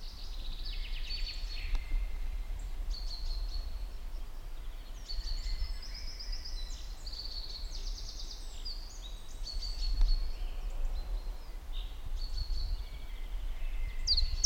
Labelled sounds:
Common Chiffchaff (Phylloscopus collybita)
- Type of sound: song